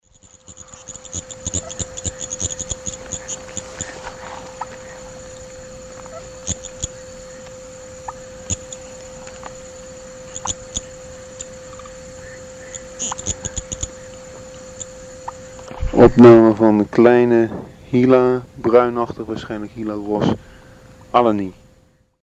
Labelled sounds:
Dendropsophus riveroi
- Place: Los Rios, Montalvo, Ecuador
- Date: 1983-04-22 20:45
- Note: The mentioned species on the tape by Hoogmoed deviates from the index: the index has been used for the registration ID by Hoogmoed: Hyla riveroi